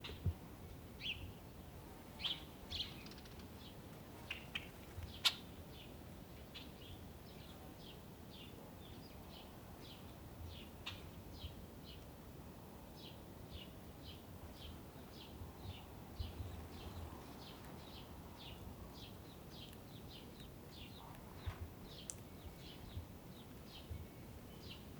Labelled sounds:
Red-winged Blackbird (Agelaius phoeniceus)
- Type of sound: call
- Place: Cut Bank, Glacier County, Montana, United States
- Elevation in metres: 1100
- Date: 2016-06-07 19:37